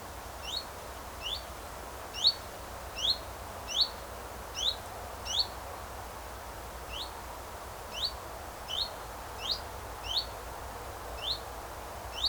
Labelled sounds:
Common Chiffchaff (Phylloscopus collybita)
- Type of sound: call